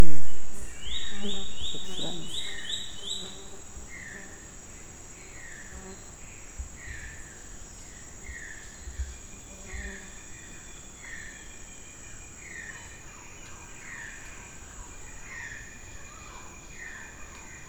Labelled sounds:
Grey-bellied Hawk (Accipiter poliogaster)
- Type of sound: song
- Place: CICRA, PE, Peru
- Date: 2007-12-05 05:45
- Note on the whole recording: Habitat: Terra firme. Weather: Cool, windy, thundery. Perch height: 30m. Distance to observer: 18m. Id-ed by: Sight. Sex of main vocalizer: M. Number vocalizing: 1